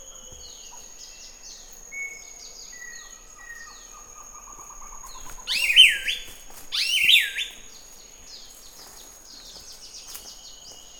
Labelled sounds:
Rufous Piha (Lipaugus unirufus)
- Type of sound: call
- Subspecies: unirufus
- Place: Bosque del Rio Tigre Lodge, Osa Peninsula, Costa Rica
- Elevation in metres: 80
- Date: 2020-03-05 06:30